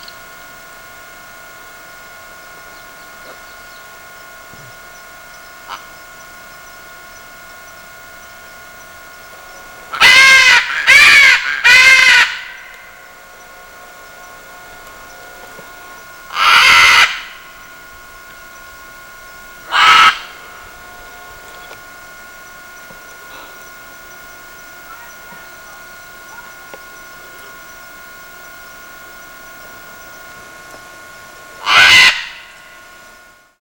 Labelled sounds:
Red-and-green Macaw (Ara chloropterus)
- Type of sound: call